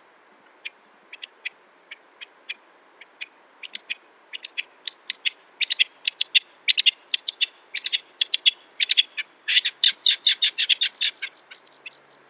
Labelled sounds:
Rock Partridge (Alectoris graeca)
- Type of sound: song